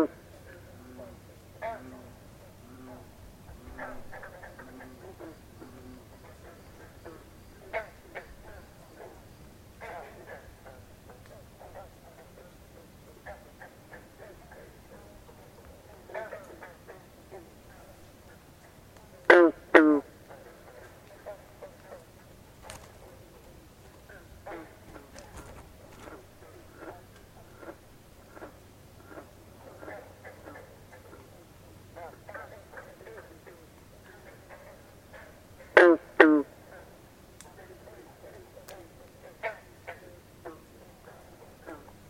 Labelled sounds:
Bronze Frog (Aquarana clamitans)
- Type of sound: advertisement call